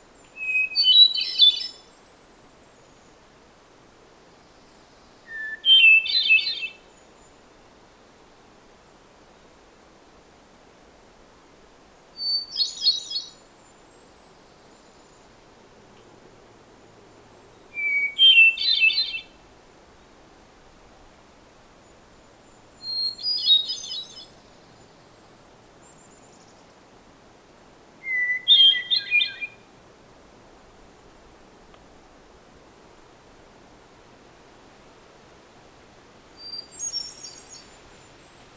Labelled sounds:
Hermit Thrush (Catharus guttatus)
- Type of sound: song